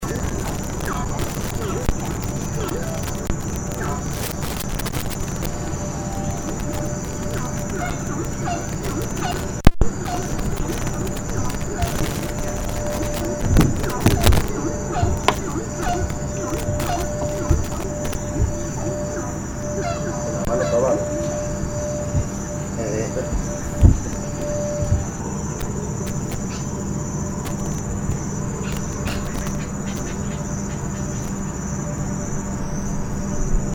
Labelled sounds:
Horned Screamer (Anhima cornuta)
- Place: Colombia Arauca, Laguna Rodriguera, Colombia
- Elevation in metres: 100
- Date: 2012-06-05 07:56